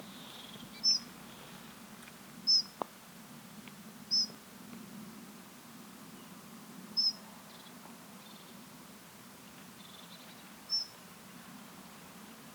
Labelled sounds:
Dunnock (Prunella modularis)
- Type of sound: call
- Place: Vascoveiro, Pinhel, Guarda, Portugal
- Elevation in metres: 600
- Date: 2021-01-13 16:30